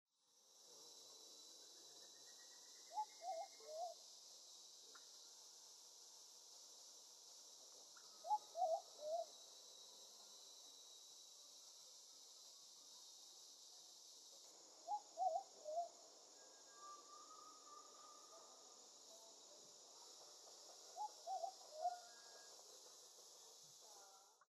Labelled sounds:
Plumbeous Pigeon (Patagioenas plumbea)
- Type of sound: song
- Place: Tipishca Lodge, Madre de Dios, Peru
- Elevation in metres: 120
- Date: 2013-02-20 05:40